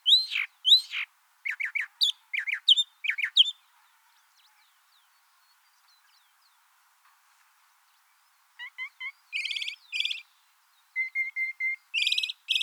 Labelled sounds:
Patagonian Mockingbird (Mimus patagonicus)
- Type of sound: song